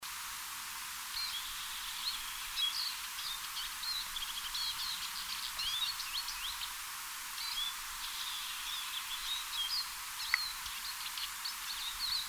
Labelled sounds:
Eurasian Siskin (Spinus spinus)
- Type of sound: song
- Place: Meadow Nannhofen, Oberbayern, Bayern, Germany
- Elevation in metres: 550
- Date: 2018-03-21 09:00